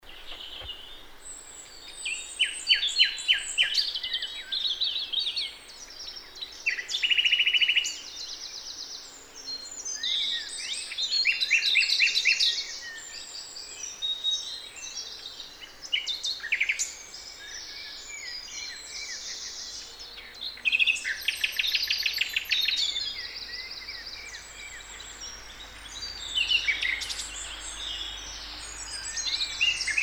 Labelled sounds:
Common Nightingale (Luscinia megarhynchos)
- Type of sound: song
- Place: Fishers Green, Lea Valley Park, United Kingdom
- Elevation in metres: 20
- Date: 2016-05-07 06:30